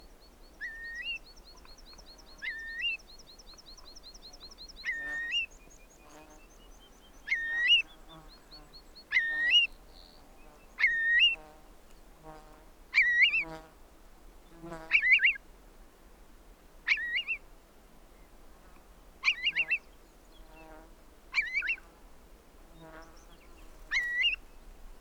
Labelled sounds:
Eurasian Curlew (Numenius arquata)
- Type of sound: alarm call, flight call
- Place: Lawki Swamp, Biebrzanski NP, Gmina Trzcianne (near Stójka), moniecki, podlaskie, Poland
- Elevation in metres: 100
- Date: 2020-06-15 11:30